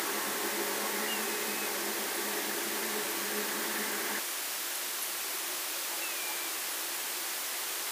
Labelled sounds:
Grey Plover (Pluvialis squatarola)
- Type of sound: nocturnal flight call
- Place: Tierra de Barros (near Hornachos), Badajoz, Extremadura, Spain
- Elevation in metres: 550
- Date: 2020-05-17 03:30